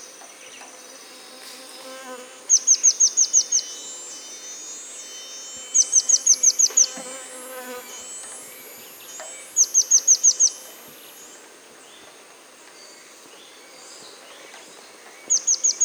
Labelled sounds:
Inambari Gnatcatcher (Polioptila attenboroughi)
- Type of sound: song